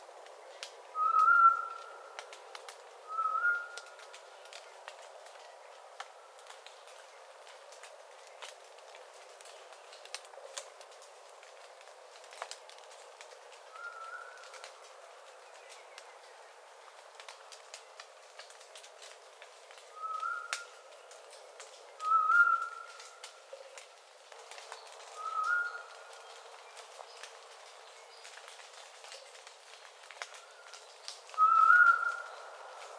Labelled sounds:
Thicket Tinamou (Crypturellus cinnamomeus)
- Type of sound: song
- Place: near Las Abritas, San Luis Potosi, Mexico
- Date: 2005-12-31 8:30
- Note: This vocalization typical of northeast Mexico populations